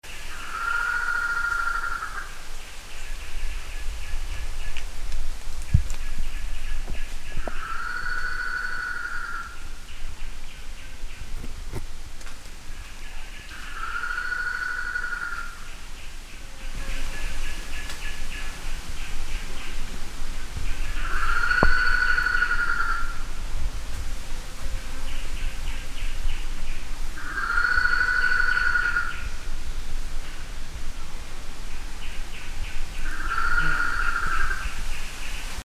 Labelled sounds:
Germain's Peacock-Pheasant (Polyplectron germaini)
- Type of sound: call
- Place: Seima Biodiversity Conservation Area - ONP Trail, Cambodia
- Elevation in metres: 140
- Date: 2012-03-19 09:30
- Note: More calls of the bird in XC100309. Probably this bird seen later with the other member of pair and single chick walking under the drooped wing and fanned tail of one bird